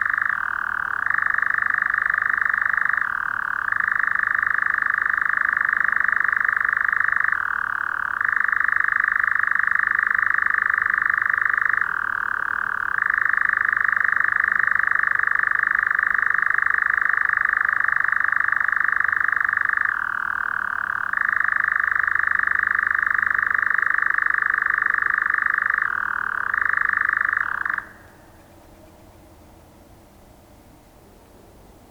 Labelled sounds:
European Nightjar (Caprimulgus europaeus)